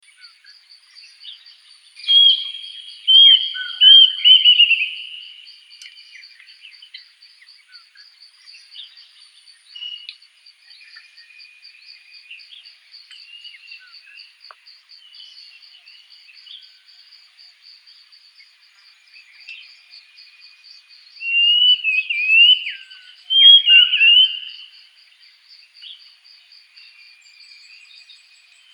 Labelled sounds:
Plaintive Cuckoo (Cacomantis merulinus)
- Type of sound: song
- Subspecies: querulus
- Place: Doi Chiang Dao, Thailand
- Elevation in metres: 550
- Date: 2012-03-29